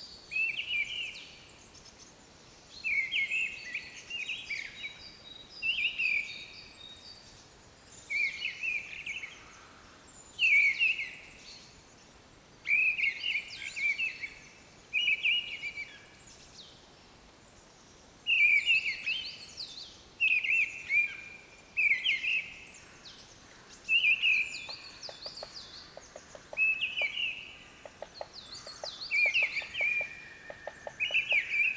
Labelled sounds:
Mistle Thrush (Turdus viscivorus)
- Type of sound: song